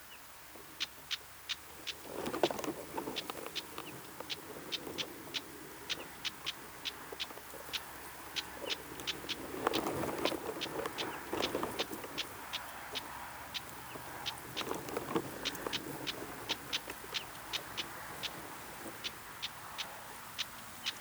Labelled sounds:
Booted Warbler (Iduna caligata)